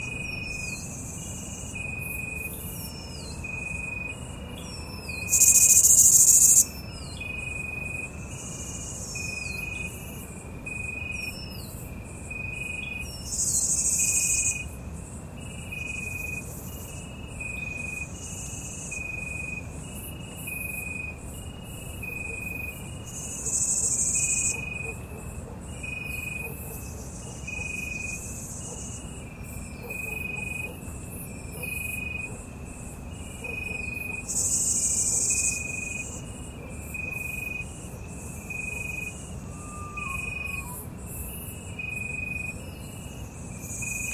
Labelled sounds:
Band-winged Nightjar (Systellura longirostris)
- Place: Paramo Belmira, Colombia
- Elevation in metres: 2600
- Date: 2009-06-09 18:30